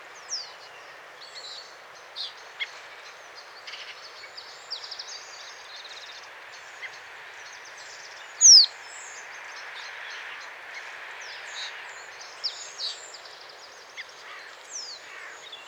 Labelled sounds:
Common Reed Bunting (Emberiza schoeniclus)
- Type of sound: call